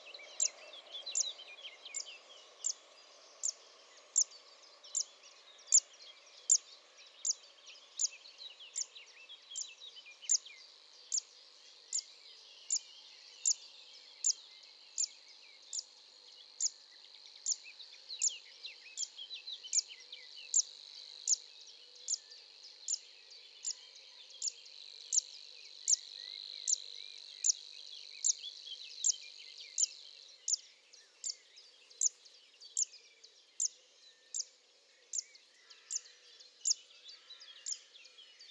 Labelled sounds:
Zitting Cisticola (Cisticola juncidis)
- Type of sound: song
- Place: Gif-sur-Yvette, Essonne, Île-de-France, France
- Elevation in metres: 70
- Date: 2020-06-20 05:00